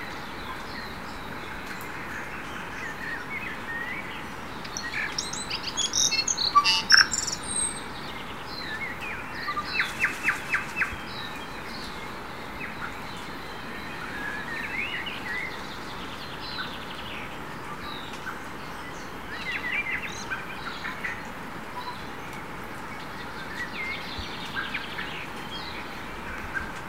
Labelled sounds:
Tui (Prosthemadera novaeseelandiae)